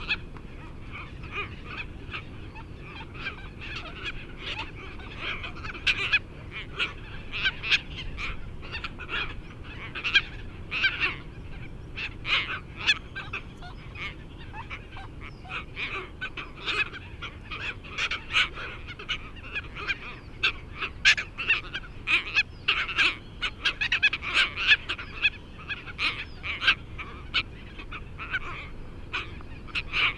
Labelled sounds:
Red-tailed Tropicbird (Phaethon rubricauda)